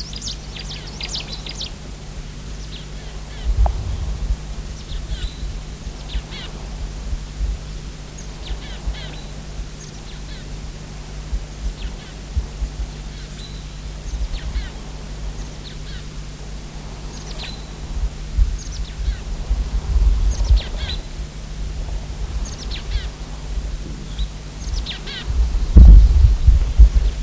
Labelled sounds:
Pere David's Tit (Poecile davidi)
- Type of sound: call